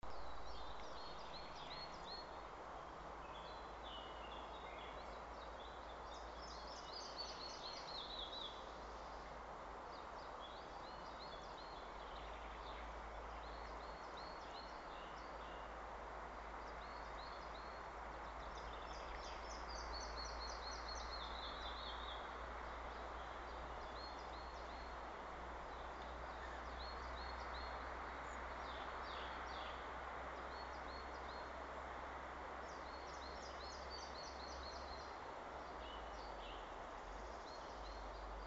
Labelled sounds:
Red-breasted Flycatcher (Ficedula parva)
- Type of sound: song
- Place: Urzhumka, Zvenigovsky District, Mari El Republic, Russian Federation
- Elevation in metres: 60
- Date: 2013-05-09 11:00